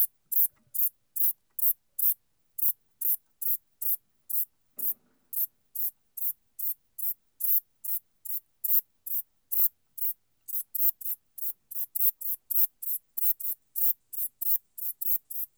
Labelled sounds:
Ephippiger diurnus
- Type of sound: calling song